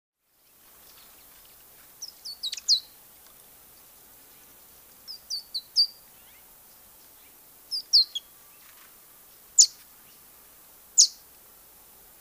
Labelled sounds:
Verdin (Auriparus flaviceps)
- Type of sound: call
- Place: Patagonia Lake SP, Santa Cruz County, Arizona, United States
- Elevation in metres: 1200
- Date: 2016-12-27 10:20
- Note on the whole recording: interactions at the end